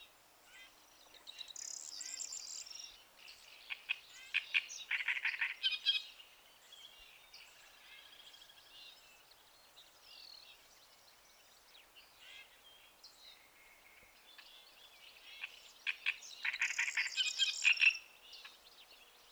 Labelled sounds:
Great Reed Warbler (Acrocephalus arundinaceus)
- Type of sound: song